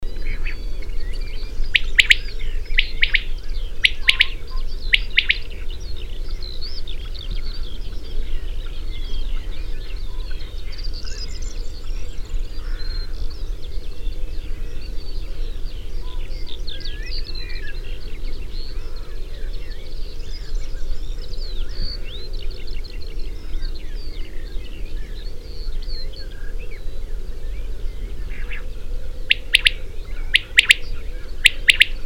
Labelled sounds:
Common Quail (Coturnix coturnix)
- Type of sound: call
- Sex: male
- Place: Ryedale District (near Helperthorpe), North Yorkshire, England, United Kingdom
- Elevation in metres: 100
- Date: 2010-06-15 04:50
- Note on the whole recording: Common quail calling ... parabolic